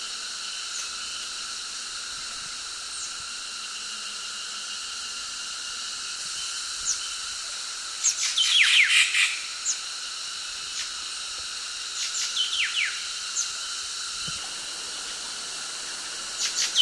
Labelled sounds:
Malia (Malia grata)
- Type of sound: call